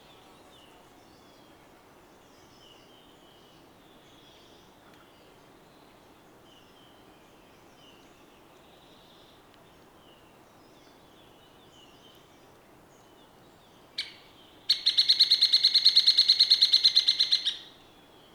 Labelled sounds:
Crimson-breasted Woodpecker (Dryobates cathpharius)
- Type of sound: call